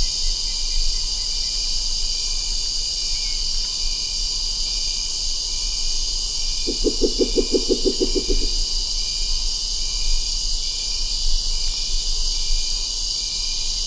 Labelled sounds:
Spectacled Owl (Pulsatrix perspicillata)